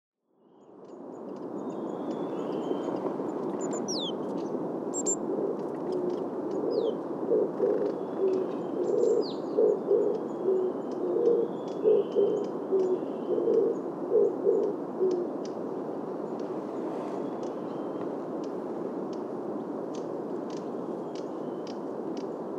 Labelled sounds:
Oriental Turtle Dove (Streptopelia orientalis)
- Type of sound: call
- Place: Lower Mandala road, Arrunachal Pradesh, India
- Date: 2018-04-05 17:00